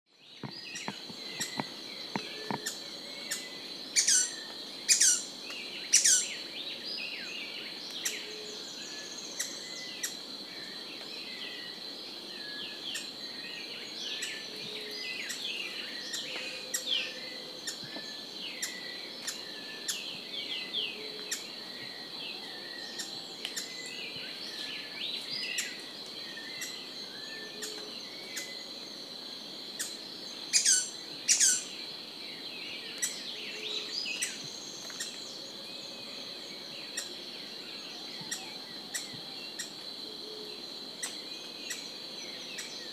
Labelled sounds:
Slaty-capped Flycatcher (Leptopogon superciliaris)
- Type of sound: call, song
- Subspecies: superciliaris
- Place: El Progreso, Zumba, Zamora Chinchipe, Ecuador
- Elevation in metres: 1500
- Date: 2016-10-08 08:00